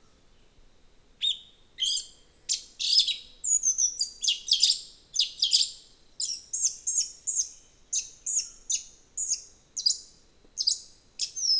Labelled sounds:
Yellow-legged Thrush (Turdus flavipes)
- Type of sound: song